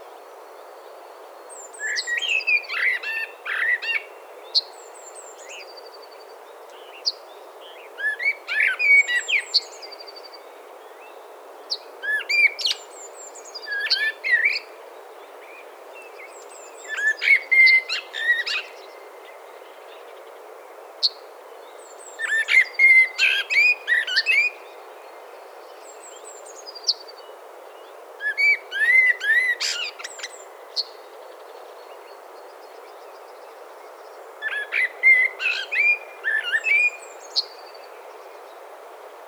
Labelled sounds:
Common Blackbird (Turdus merula)
- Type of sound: song